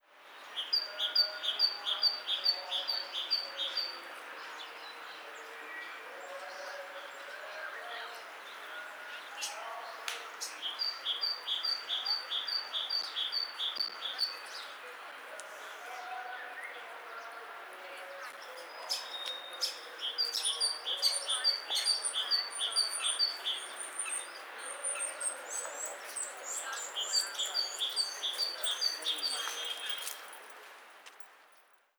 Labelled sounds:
Great Tit (Parus major)
- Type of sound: subsong
- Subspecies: karelini
- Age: adult
- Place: City Park (near Tehran), Tehran, Tehran Province, Iran
- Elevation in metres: 1100
- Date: 2019-05-01 09:00